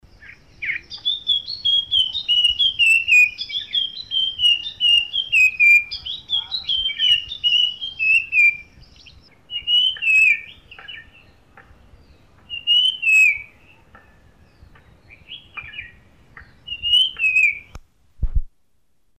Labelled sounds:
Puff-throated Babbler (Pellorneum ruficeps)
- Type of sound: call
- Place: Castlerock, Uttara Kannada, Karnataka, India
- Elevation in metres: 600
- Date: 2001-06-03 09:30
- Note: This call often heard in summer. Some time small group found on the ground and one of them was calling